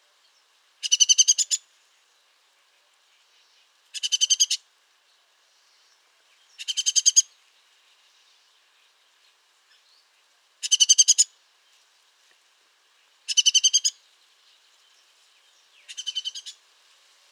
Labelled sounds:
Bullock's Oriole (Icterus bullockii)
- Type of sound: begging call